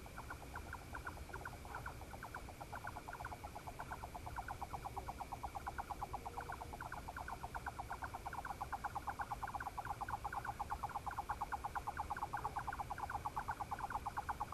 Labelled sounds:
Red-necked Nightjar (Caprimulgus ruficollis)